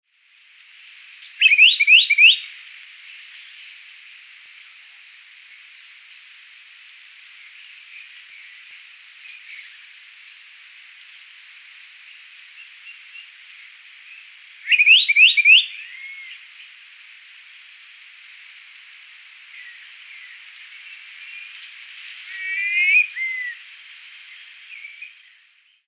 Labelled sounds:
Helmeted Manakin (Antilophia galeata)
- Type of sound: song
- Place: Mbaracayu, Aguara nu, Canindeyu, Paraguay
- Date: 2000-11-11